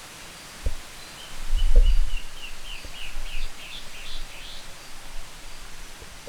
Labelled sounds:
Peruvian Warbling Antbird (Hypocnemis peruviana)
- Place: Moyobamba, Moyobamba Province, San Martin, Peru
- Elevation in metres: 1100
- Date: 2021-12-13 06:00